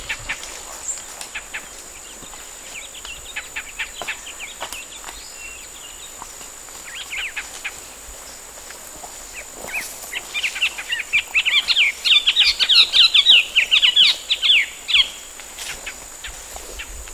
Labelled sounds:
Rufous-bellied Triller (Lalage aurea)
- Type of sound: song
- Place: Weda, Central Halmahera, North Maluku, Indonesia
- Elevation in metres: 80
- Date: 2015-09-27 10:00